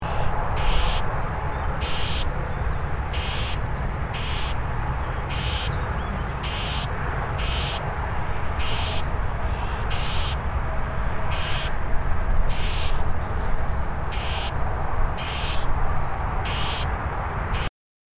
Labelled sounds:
Common Whitethroat (Curruca communis)
- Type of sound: alarm call
- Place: Bad Orb, Hessen, Germany
- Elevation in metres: 250
- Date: 2011-07-04 12:30